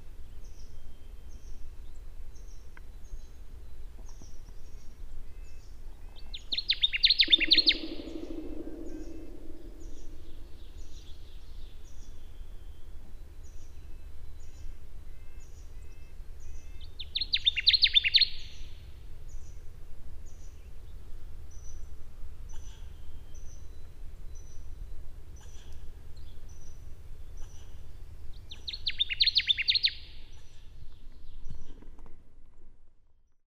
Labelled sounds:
Connecticut Warbler (Oporornis agilis)
- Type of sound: song